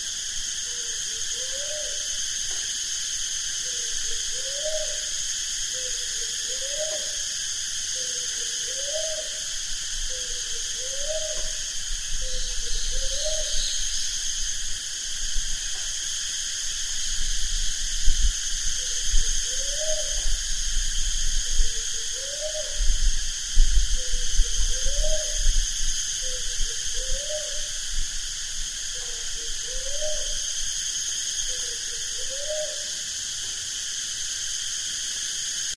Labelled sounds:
Philippine Cuckoo-Dove (Macropygia tenuirostris)
- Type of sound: song